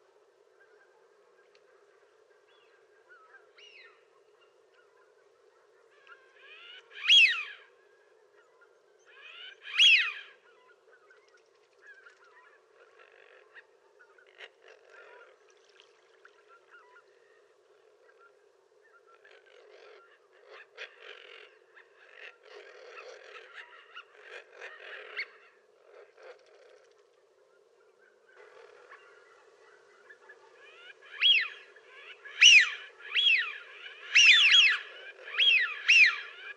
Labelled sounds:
Eurasian Wigeon (Mareca penelope)